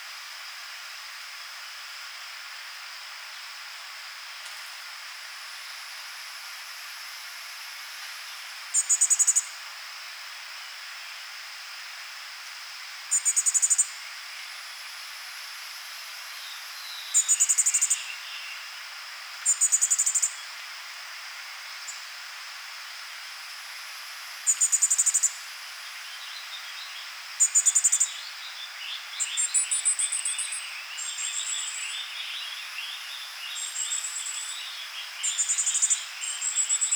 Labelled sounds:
Chestnut-bellied Tit (Sittiparus castaneoventris)
- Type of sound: song